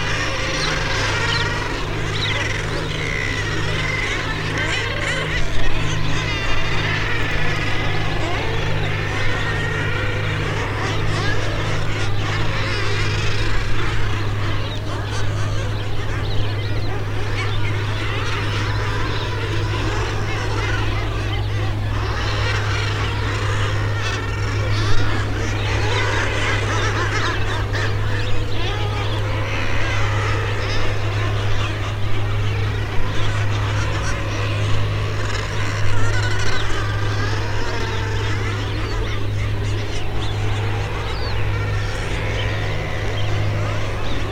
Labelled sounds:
Common Murre (Uria aalge)
- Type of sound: call